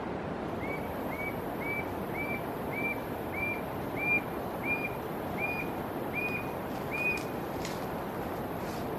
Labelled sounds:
Coppery-chested Jacamar (Galbula pastazae)
- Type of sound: song
- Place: V/ San Martin Mocoa, Putumayo, Colombia
- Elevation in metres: 1000
- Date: 2015-12-09 10:30